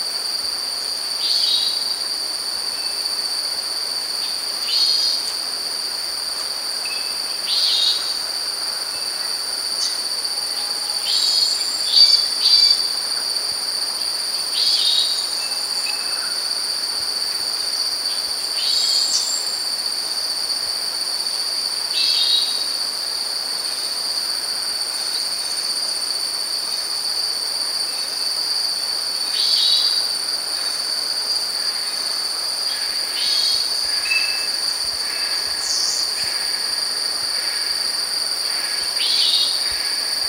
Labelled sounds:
Whitehead's Spiderhunter (Arachnothera juliae)
- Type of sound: call